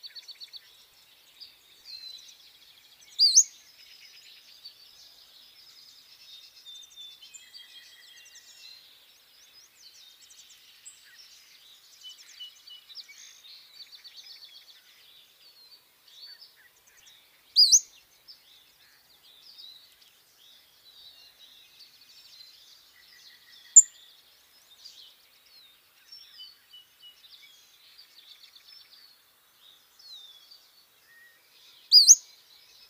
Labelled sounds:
Pacific-slope Flycatcher (Empidonax difficilis)
- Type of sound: call